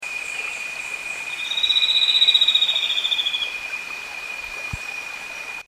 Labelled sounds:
Spot-winged Antbird (Myrmelastes leucostigma)
- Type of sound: song
- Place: Quebrada Mishquiyacu, Moyobamba, San Martin, Peru
- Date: 2011-09-17